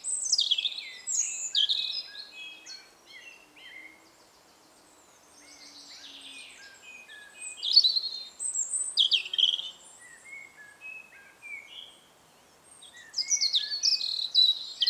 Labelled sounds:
European Robin (Erithacus rubecula)
- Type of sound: song